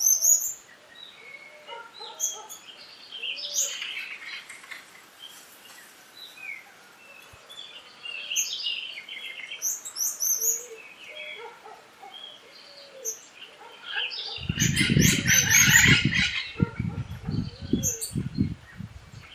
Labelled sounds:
Crowned Slaty Flycatcher (Griseotyrannus aurantioatrocristatus)
- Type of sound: song